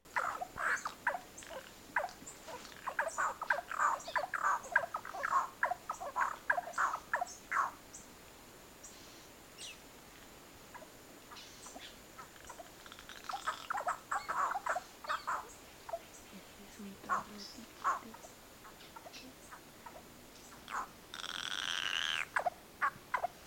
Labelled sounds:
Bicolored Wren (Campylorhynchus griseus)
- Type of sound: song
- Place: Arauca, Arauca, Caño Limón, Colombia
- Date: 1991-05-26